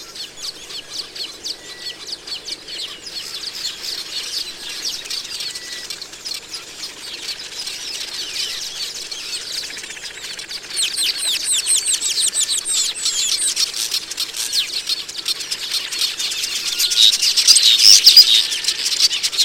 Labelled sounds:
Village Weaver (Ploceus cucullatus)
- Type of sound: song